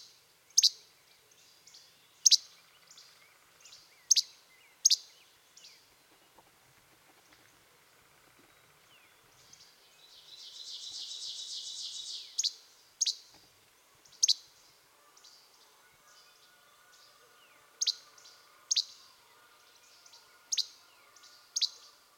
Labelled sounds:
Least Flycatcher (Empidonax minimus)